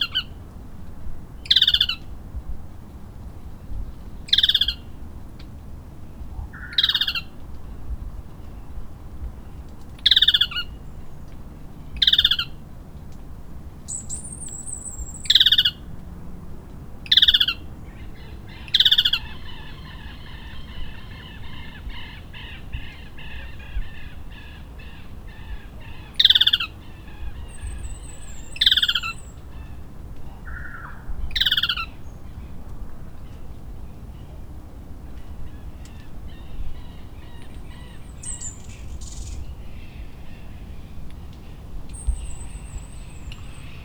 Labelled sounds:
Magellanic Tapaculo (Scytalopus magellanicus)